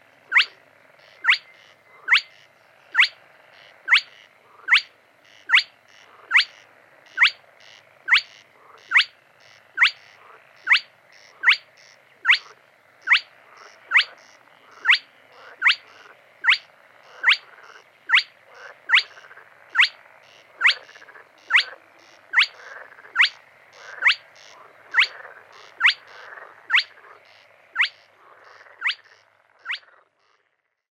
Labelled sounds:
Spotted Crake (Porzana porzana)
- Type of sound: song